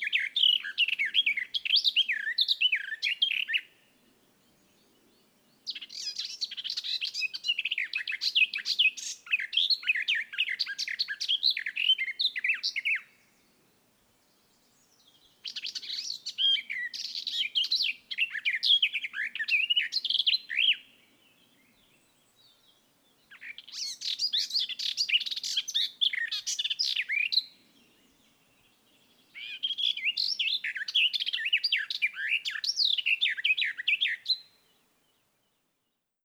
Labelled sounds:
Garden Warbler (Sylvia borin)
- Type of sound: song